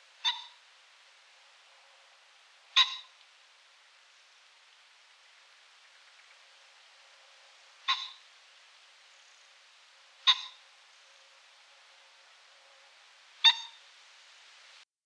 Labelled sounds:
Common Pheasant (Phasianus colchicus)
- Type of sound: call